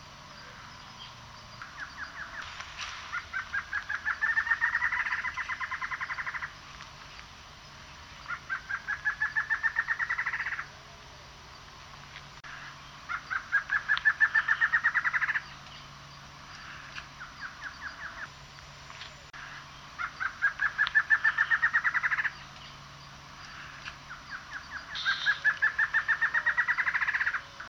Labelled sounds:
Planalto Slaty Antshrike (Thamnophilus pelzelni)
- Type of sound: song